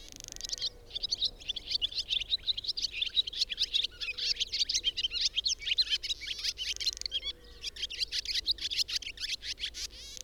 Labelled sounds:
Barn Swallow (Hirundo rustica)
- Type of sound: song